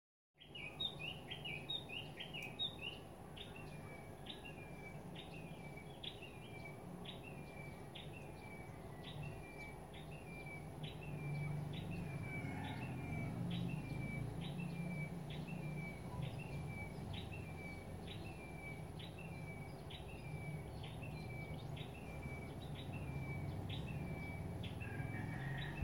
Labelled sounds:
Philippine Tailorbird (Orthotomus castaneiceps)
- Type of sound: call, song
- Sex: female
- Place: Bacolod, Negros Occidental, Western Visayas, Philippines
- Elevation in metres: 10
- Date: 2020-05-12 06:00
- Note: My neighborhood has a lot of trees and also quite an assortment of birds such as White-collared king fishers, Eurasian tree sparrows, Olive-backed sunbirds, Barred rails, Philippine coucals, Oriental magpie-robins, Yellow-vented bulbuls, and Pied fantails. I have never seen this bird land on the ground. It's always about a hundred-feet up the trees. Its beak looked a little thin and a little long, but not as thin as a sunbird's and not as long as a kingfisher's. The beak also looked a little orangey. It was about the size of a thin Eurasian tree sparrow. Its color, as far as I could remember, seemed light brownish. They are very frequent at 5:30am to 6:30am, but would still sing in a lot of songs during the entire day. I'm not sure if this was the same bird who had about three voices and mimicked a cat sound "meow." I have also observed that it seems to have 4 to 5 types of calls/songs and each type has 1 to 2 variations (oftentimes in pitch)